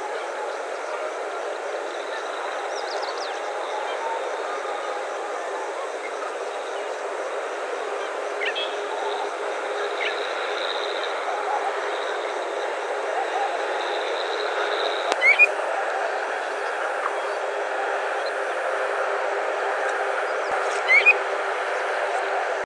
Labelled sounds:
Rufous-tailed Lark (Ammomanes phoenicura)
- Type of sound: call